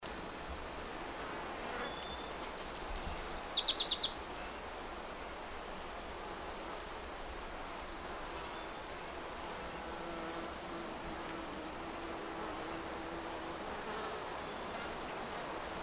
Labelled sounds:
Dark-eyed Junco (Junco hyemalis)
- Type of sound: song
- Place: Appalachian Trail, near New Found Gap, Sevier, Tennessee, United States
- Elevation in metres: 1700
- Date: 2013-06-23 12:30
- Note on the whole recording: I used playback of a previous, poorer recording of the same bird that didn't warrant uploading